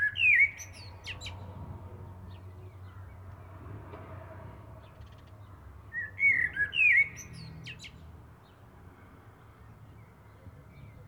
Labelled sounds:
Common Blackbird (Turdus merula)
- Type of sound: song